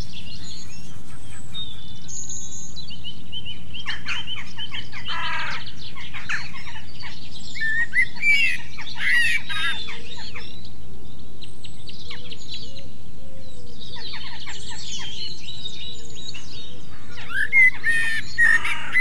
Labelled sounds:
Common Blackbird (Turdus merula)
- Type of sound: song